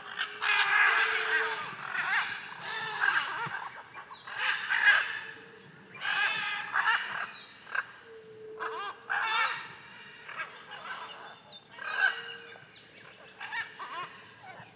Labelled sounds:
Military Macaw (Ara militaris)
- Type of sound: call